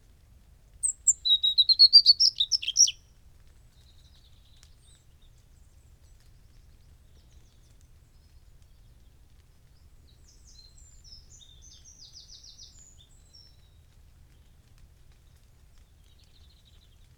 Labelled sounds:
European Robin (Erithacus rubecula)
- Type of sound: song